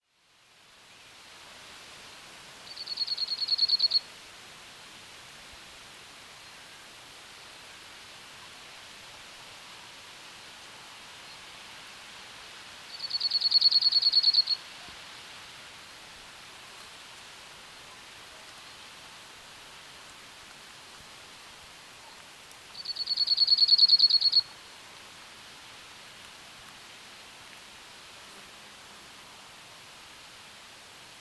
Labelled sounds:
Cirl Bunting (Emberiza cirlus)
- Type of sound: song
- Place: Villa Passo, TE, Italy
- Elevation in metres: 600
- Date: 2016-07-16 17:00
- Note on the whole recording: Singing from a hedgerow along the trail. Same bird of XC327419